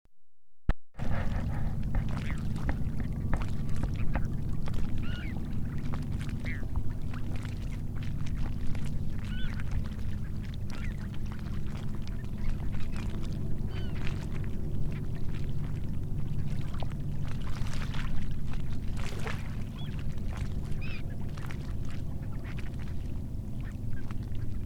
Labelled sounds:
Bonaparte's Gull (Chroicocephalus philadelphia)
- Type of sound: call
- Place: Mecca, Riverside County, California, United States
- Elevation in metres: -70
- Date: 2020-01-01 11:30